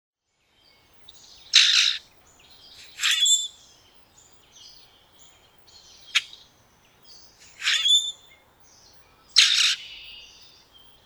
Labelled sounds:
Common Grackle (Quiscalus quiscula)
- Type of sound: call, song
- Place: near Boston, MA, United States
- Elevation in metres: 5
- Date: 2010-05-08 18:20